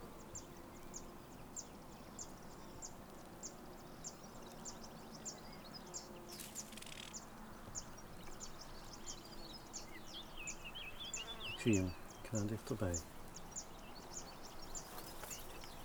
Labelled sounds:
Apulian Stone Grasshopper (Prionotropis appula)
- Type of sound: calling song
- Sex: male
- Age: adult
- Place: Basilicata, Lago di Acerenza;, loc 1, Italy
- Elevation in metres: 1
- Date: 2010-06-12 12:01